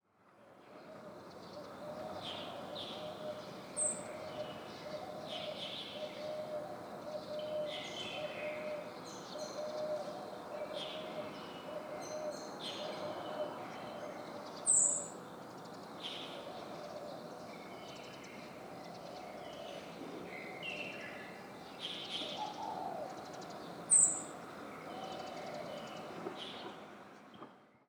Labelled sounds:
Pale Thrush (Turdus pallidus)
- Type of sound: call, flight call
- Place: Tianlin Community, Shanghai, China
- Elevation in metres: 10
- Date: 2022-10-24 06:04